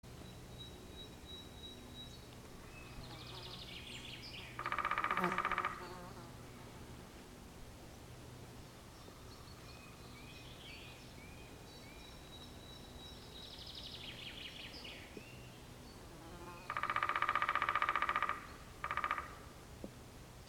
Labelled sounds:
Lesser Spotted Woodpecker (Dryobates minor)
- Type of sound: drumming
- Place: Kilemarskiy Rayon, Mari El Republic, Russian Federation
- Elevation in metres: 90
- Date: 2018-05-04 15:00